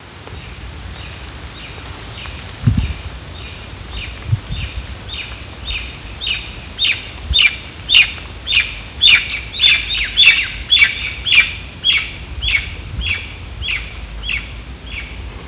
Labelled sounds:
Orange-winged Amazon (Amazona amazonica)
- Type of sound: flight call
- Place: RVS Mata do Buraquinho, João Pessoa, Paraíba, Brazil
- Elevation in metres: 20
- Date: 2017-08-13 06:45